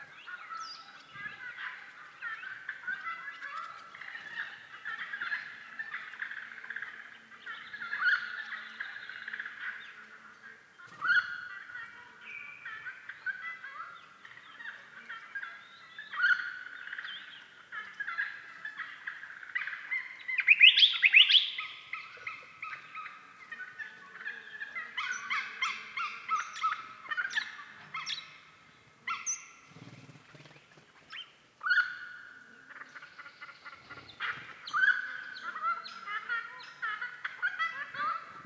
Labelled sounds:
Noisy Friarbird (Philemon corniculatus)